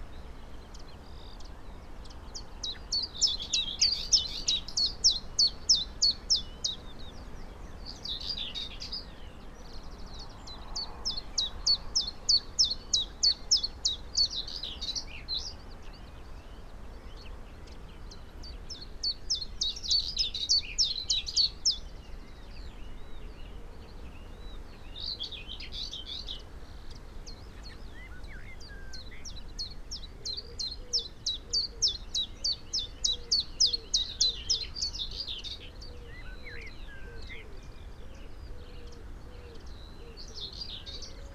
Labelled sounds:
Common Chiffchaff (Phylloscopus collybita)